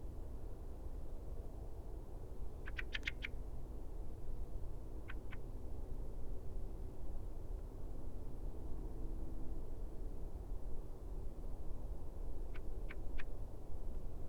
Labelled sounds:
Fieldfare (Turdus pilaris)
- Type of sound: alarm call, call
- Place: Ryedale District (near West Heslerton), North Yorkshire, England, United Kingdom
- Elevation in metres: 170
- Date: 2016-01-18 08:25